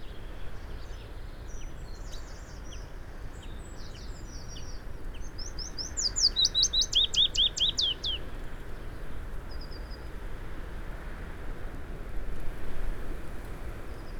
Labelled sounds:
Willow Warbler (Phylloscopus trochilus)
- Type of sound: song